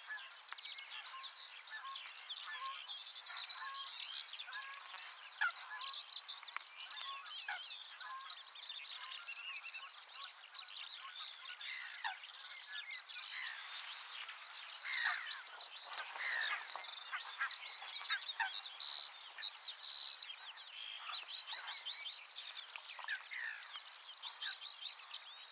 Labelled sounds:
Zitting Cisticola (Cisticola juncidis)